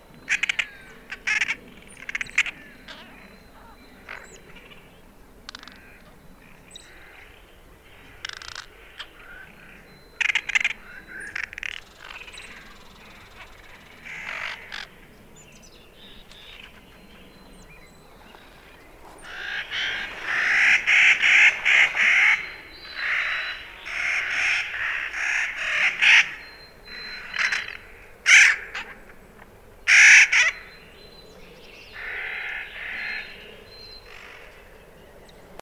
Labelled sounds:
Clark's Nutcracker (Nucifraga columbiana)
- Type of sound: call